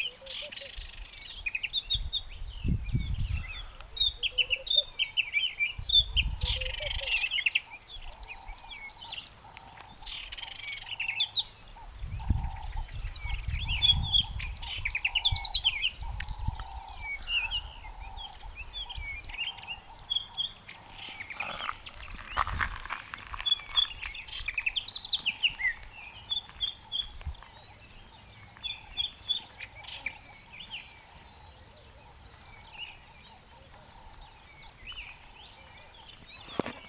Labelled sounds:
Chestnut-vented Warbler (Curruca subcoerulea)
- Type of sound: call